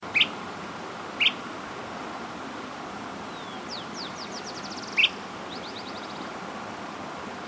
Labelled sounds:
Nutting's Flycatcher (Myiarchus nuttingi)
- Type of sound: call
- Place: Morelia, Michoacán, Mexico
- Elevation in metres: 2000
- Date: 2013-03-27 10:21